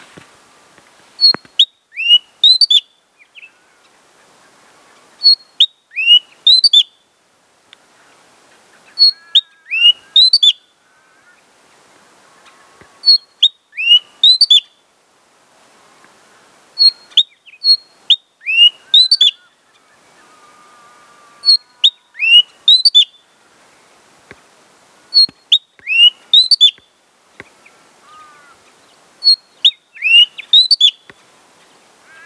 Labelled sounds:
Western Bristlebird (Dasyornis longirostris)
- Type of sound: song
- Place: Arpenteur Nature Reserve, Cheynes Beach, Western Australia, Australia
- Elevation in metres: 30
- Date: 2016-10-18 07:00
- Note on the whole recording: Bird singing close by and visible for much of the time during which I made three recordings. It was missing the remiges of its left wing, the new incoming feathers with long sheaths. Right wing was fully feathered. Singing in both dead and live shrubs in heath, up to 1 m above ground. Same individual as in XC393686 and XC393687